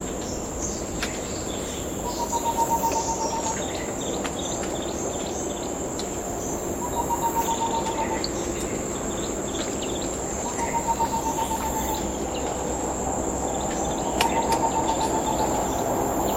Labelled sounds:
Chestnut-winged Babbler (Cyanoderma erythropterum)
- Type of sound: song
- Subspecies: erythropterum
- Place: Central Catchment Nature Reserve, Singapore
- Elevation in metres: 60
- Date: 2013-08-12 09:00